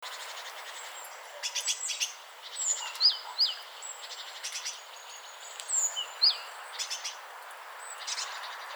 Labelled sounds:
Great Tit (Parus major)
- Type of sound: call, imitation, mimicry of c. chiffchaff
- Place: Mława (near Mlawa), Mława County, Masovian Voivodeship, Poland
- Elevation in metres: 140
- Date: 2013-03-17 13:30